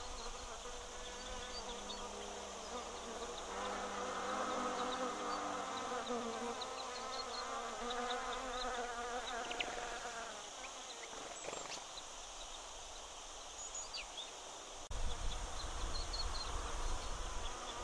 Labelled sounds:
Great Tit (Parus major)
- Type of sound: call
- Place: refugio de la serpiente, estepa, Sevilla, Andalucía, Spain
- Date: 2015-07-16
- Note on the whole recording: En un punto de agua a las horas de más calor. Se puede oír gran número de cigarras Cicada Barbara cantando, y muchas abejas Apis Mellifera recogiendo agua. En este refugio se ha restaurado una casa antigua de pueblo, se han plantado árboles y se han instalado comederos, bebederos y una estación de anillamiento. Se están realizando gran cantidad de actividades en el lugar